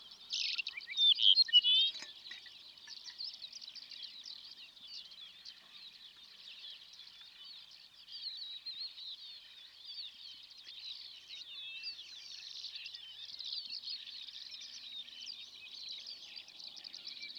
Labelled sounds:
Dupont's Lark (Chersophilus duponti)
- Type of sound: song